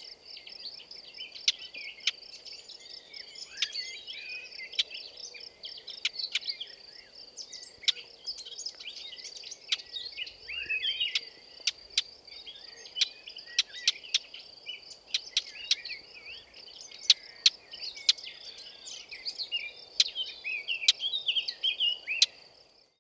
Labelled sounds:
Subalpine Warbler (Sylvia cantillans)
- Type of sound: call